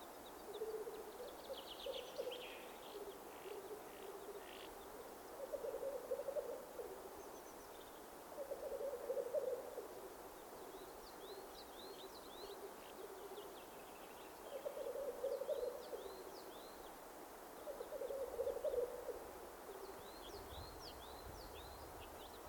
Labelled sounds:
Black Grouse (Lyrurus tetrix)
- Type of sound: song